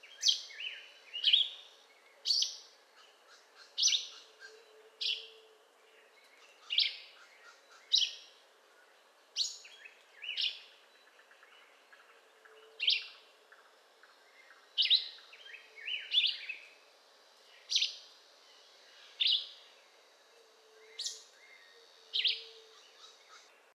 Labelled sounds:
Yellow-green Vireo (Vireo flavoviridis)
- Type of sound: song